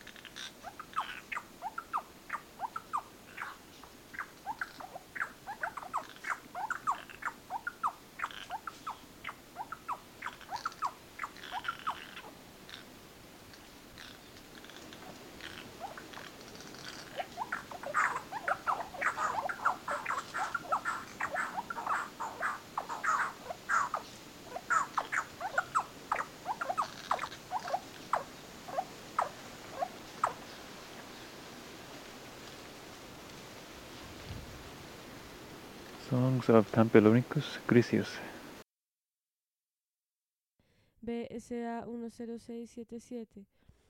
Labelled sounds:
Bicolored Wren (Campylorhynchus griseus)
- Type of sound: song